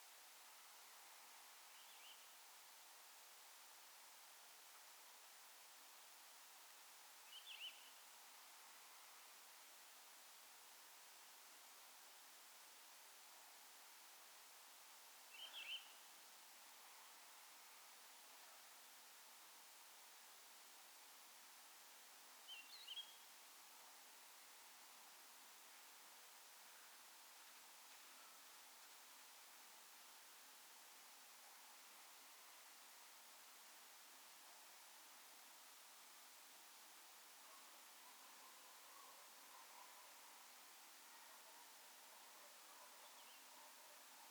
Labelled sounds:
Woodlark (Lullula arborea)
- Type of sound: nocturnal flight call
- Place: Osona (near Prats de Lluçanès), Barcelona, Catalunya, Spain
- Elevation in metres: 700
- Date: 2021-10-11 01:25